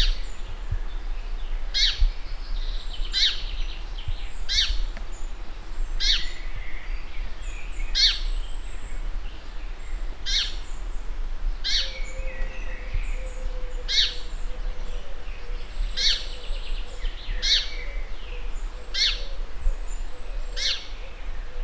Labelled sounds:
House Sparrow (Passer domesticus)
- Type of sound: call